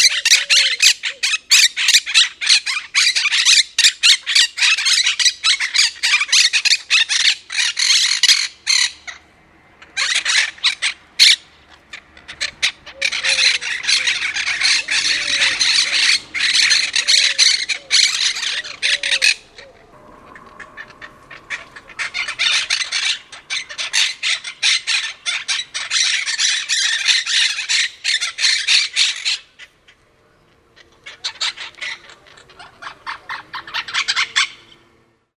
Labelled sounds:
Monk Parakeet (Myiopsitta monachus)
- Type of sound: call